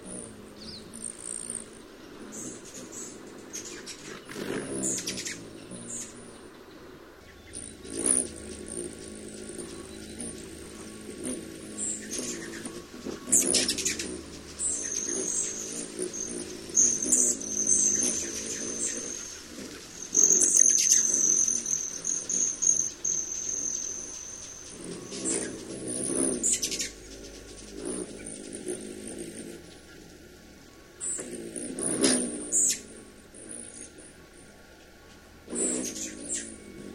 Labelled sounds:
Rufous Hummingbird (Selasphorus rufus)
- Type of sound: flight call